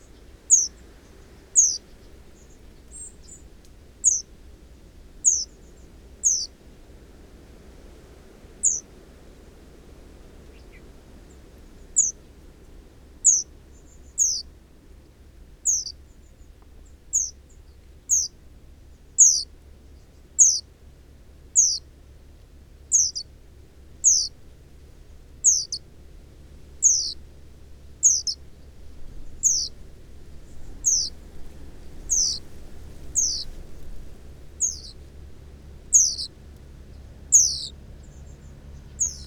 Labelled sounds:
Great Tit (Parus major)
- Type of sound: call